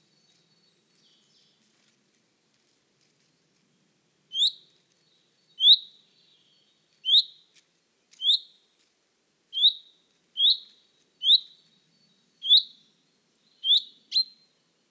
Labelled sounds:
Common Chaffinch (Fringilla coelebs)